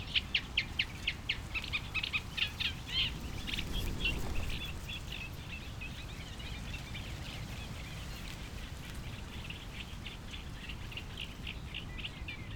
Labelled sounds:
Eurasian Reed Warbler (Acrocephalus scirpaceus)
- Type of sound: song